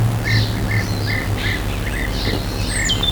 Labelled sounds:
European Bee-eater (Merops apiaster)
- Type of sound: call, flight call
- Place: Arrondissement d'Apt (near Oppède), Vaucluse, Provence-Alpes-Côte d'Azur, France
- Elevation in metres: 130
- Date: 2022-06-17 06:42